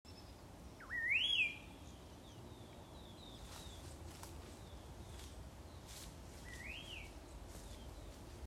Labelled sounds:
Assam Laughingthrush (Trochalopteron chrysopterum)
- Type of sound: call
- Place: Zhoucheng - Huadianba, Dali, Yunnan, China
- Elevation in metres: 2600
- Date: 2021-11-21 16:07